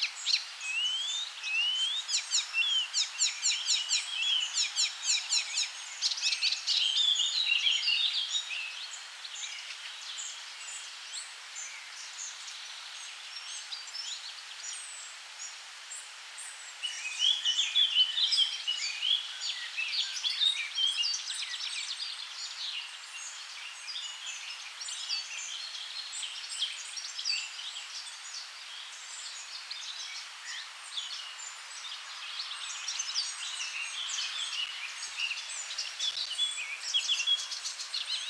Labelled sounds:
Icterine Warbler (Hippolais icterina)